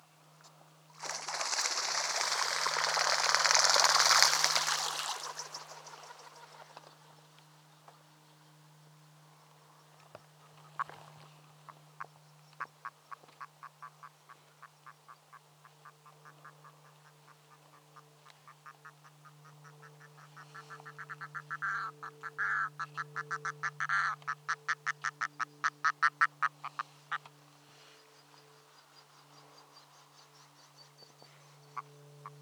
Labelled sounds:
Red-throated Loon (Gavia stellata)
- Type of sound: flight call, bird taking off
- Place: Stokkseyri, Southern Region, Iceland
- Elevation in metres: 0
- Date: 2018-08-16 20:00